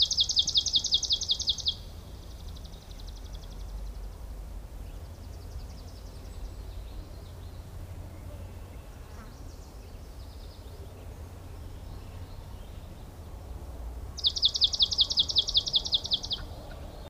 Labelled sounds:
Swamp Sparrow (Melospiza georgiana)
- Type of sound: song